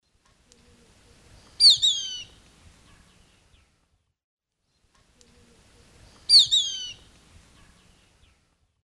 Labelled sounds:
Plumbeous Kite (Ictinia plumbea)
- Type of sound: flight call
- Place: Guayas: Cerro Blanco, Ecuador
- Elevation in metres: 300
- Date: 1998-12-13